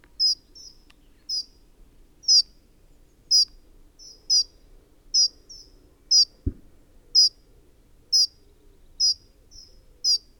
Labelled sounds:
Dunnock (Prunella modularis)
- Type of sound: call